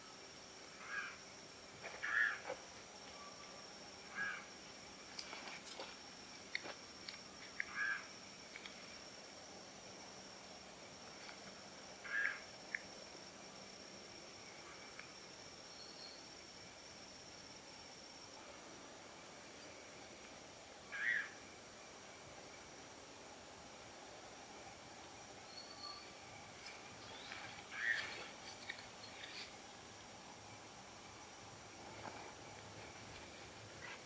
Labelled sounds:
Blackish Nightjar (Nyctipolus nigrescens)
- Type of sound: song
- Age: adult
- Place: Sinop, Cascalheiras - Mato Grosso, Brazil
- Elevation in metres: 340
- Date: 2023-02-16 18:28
- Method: in the hand